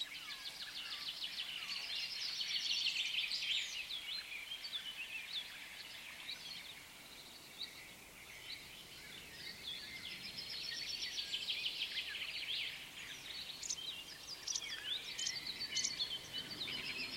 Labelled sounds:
Red-backed Shrike (Lanius collurio)